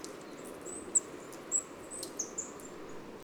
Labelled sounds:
Marsh Tit (Poecile palustris)
- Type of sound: flight call
- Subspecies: palustris
- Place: Prerow, Mecklenburg-Vorpommern, Germany
- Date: 2017-12-26